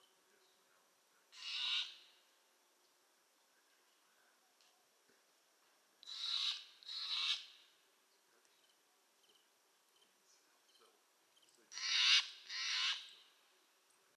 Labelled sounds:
Steller's Jay (Cyanocitta stelleri)
- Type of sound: call